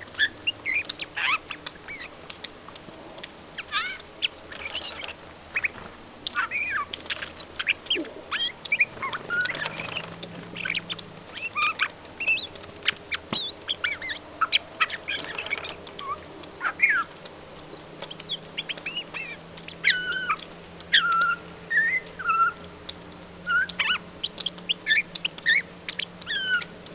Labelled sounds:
Siberian Jay (Perisoreus infaustus)
- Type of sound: subsong